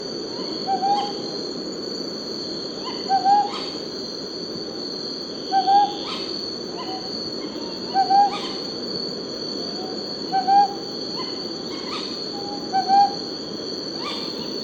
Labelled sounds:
Ryukyu Scops Owl (Otus elegans)
- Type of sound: call, duet
- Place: Orchid Island, Taiwan
- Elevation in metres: 60
- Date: 2020-04-20 20:30